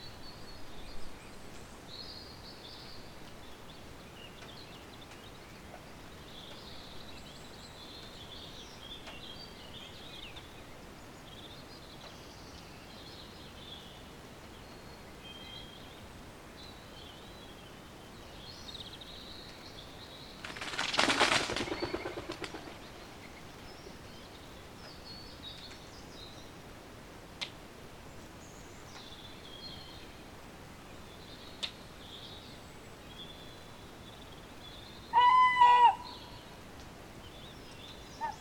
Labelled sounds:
Tawny Owl (Strix aluco)
- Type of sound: song